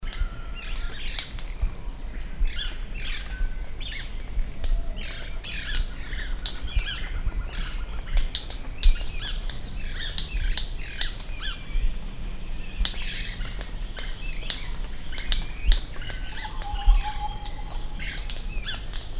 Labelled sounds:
White-bearded Manakin (Manacus manacus)
- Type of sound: call
- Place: Serra do Navio, AP, Brazil
- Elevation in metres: 140
- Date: 2007-11-16 07:05